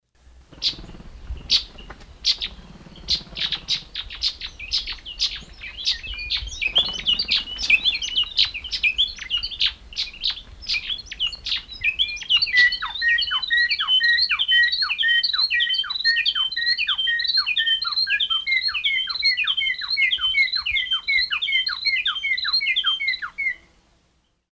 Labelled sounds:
Rufous Wren (Cinnycerthia unirufa)
- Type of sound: call, song, calls, songs
- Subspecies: unibrunnea
- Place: Loja: Cerro Acanamá, Ecuador
- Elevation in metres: 3100